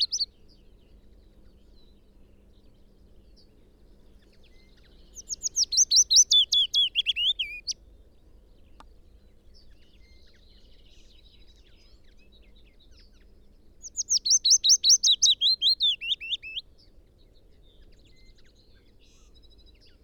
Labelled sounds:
Willow Warbler (Phylloscopus trochilus)
- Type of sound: song